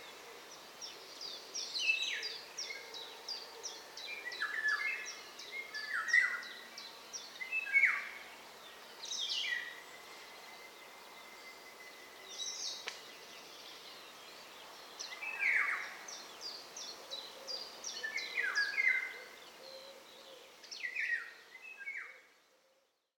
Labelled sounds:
Eurasian Golden Oriole (Oriolus oriolus)